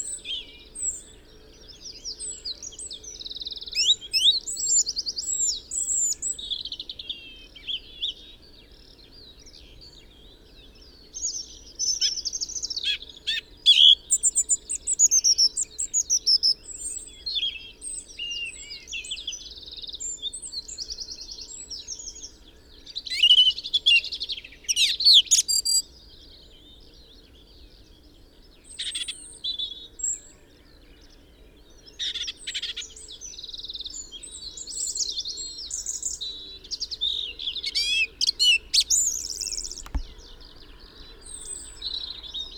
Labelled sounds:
Song Thrush (Turdus philomelos)
- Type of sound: song